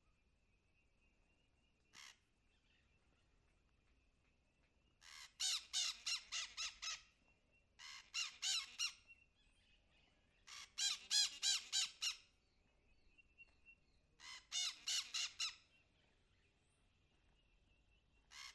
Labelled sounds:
Scarlet-fronted Parakeet (Psittacara wagleri)
- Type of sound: call
- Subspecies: wagleri
- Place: above RNA El Dorado, Sierra de Santa Marta, Magdalena, Colombia
- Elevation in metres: 2600
- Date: 2016-04-05 09:00
- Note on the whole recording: Three birds perched on a dead stump, before flying off at end of recording